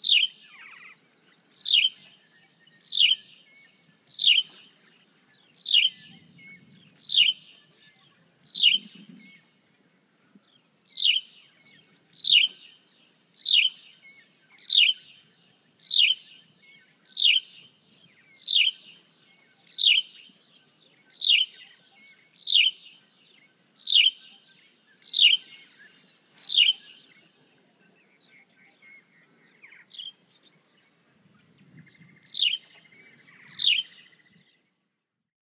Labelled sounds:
Chirruping Wedgebill (Psophodes cristatus)
- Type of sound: song